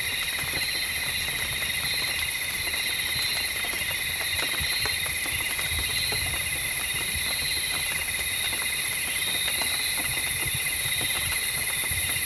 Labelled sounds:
Mottled Owl (Strix virgata)
- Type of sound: song